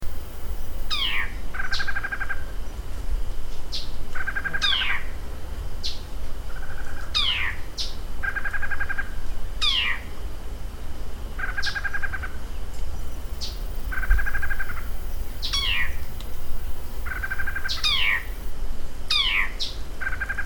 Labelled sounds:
Moustached Wren (Pheugopedius genibarbis)
- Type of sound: call
- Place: Reserva Ecológica de Guapi Açu (REGUA), RJ, Brazil
- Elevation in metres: 30
- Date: 2014-08-12 10:12
- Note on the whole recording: Sneering calls from bird in low growth near wetland (Yellow) trail, about 12m from mic